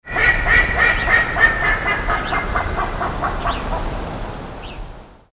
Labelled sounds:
Black-faced Ibis (Theristicus melanopis)
- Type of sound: song
- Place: PN Lanin-Piedra Mala, Lago Paimun, Neuquen, Argentina
- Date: 2003-02-02